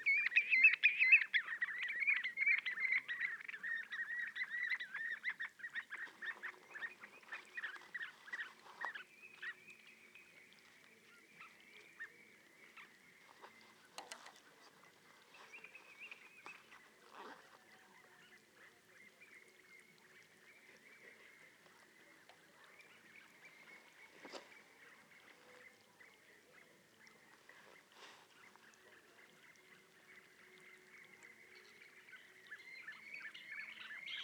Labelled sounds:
Common Ringed Plover (Charadrius hiaticula)